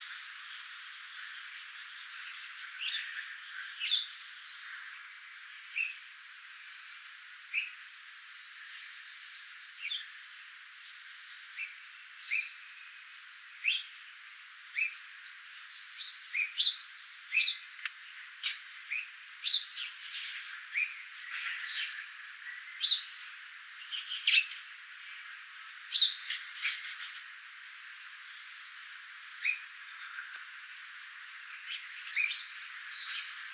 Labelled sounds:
House Sparrow (Passer domesticus)
- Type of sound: call
- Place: Augsburg, Vogelmauer, Germany
- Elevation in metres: 480
- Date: 2015-03-20 11:00
- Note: in neighberhoods garden , sound was trapped